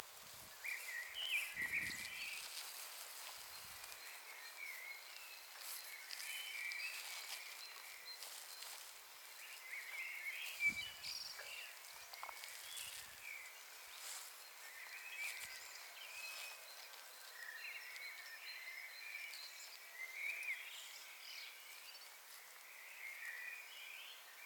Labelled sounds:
Common Blackbird (Turdus merula)
- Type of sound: song
- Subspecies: merula
- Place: Puilboreau, La Rochelle, Charente-Maritime, Nouvelle-Aquitaine, France
- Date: 2016-03-31 06:15
- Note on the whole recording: Another dawn chorus